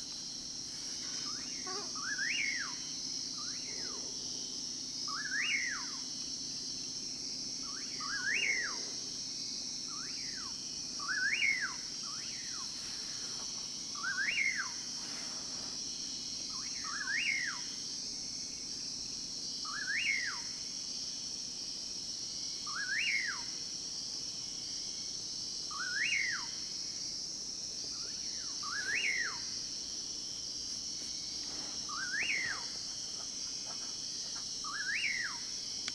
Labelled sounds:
Pauraque (Nyctidromus albicollis)